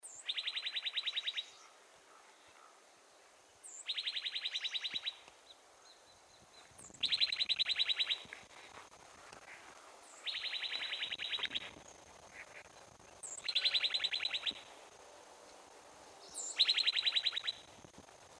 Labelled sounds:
Oak Titmouse (Baeolophus inornatus)
- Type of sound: song
- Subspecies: affabilis
- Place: Middle Peak, San Diego, California, United States
- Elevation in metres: 1600
- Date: 2000-04-16
- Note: some wind interference at times